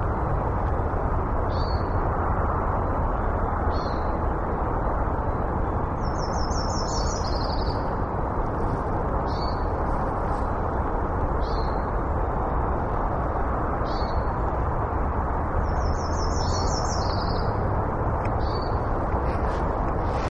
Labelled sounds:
Myrtle Warbler (Setophaga coronata)
- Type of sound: song